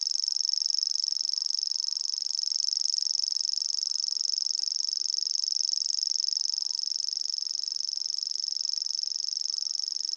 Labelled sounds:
Common Grasshopper Warbler (Locustella naevia)
- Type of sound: song